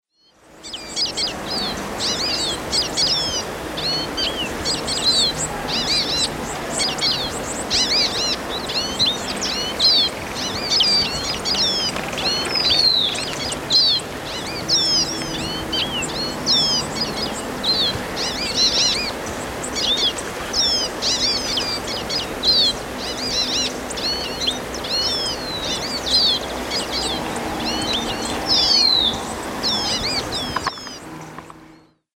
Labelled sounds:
Hooded Siskin (Spinus magellanicus)
- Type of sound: song
- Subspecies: capitalis
- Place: Pichincha: W of Papallacta Pass, Ecuador
- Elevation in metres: 3000